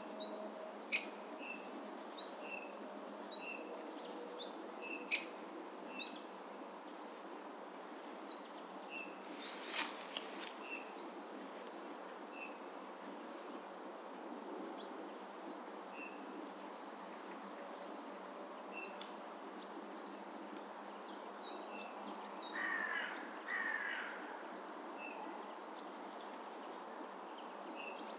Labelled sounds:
Eurasian Bullfinch (Pyrrhula pyrrhula)
- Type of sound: song